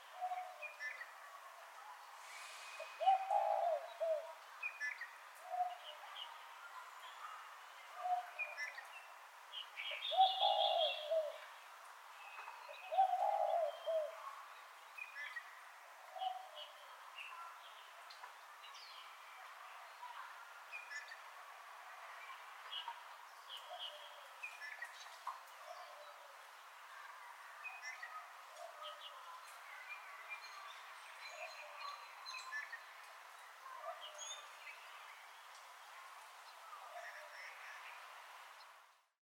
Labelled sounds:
Grey Treepie (Dendrocitta formosae)